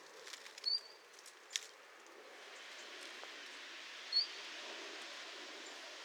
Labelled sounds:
Common Chiffchaff (Phylloscopus collybita)
- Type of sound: call
- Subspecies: tristis
- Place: Herblay, Val-d'Oise, Île-de-France, France
- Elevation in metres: 20
- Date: 2019-11-24 08:30